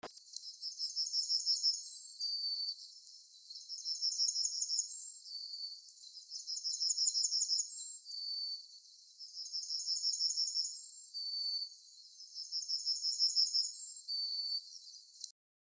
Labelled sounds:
Yellowhammer (Emberiza citrinella)
- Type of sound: song
- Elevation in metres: 400
- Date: 2011-04-01 09:26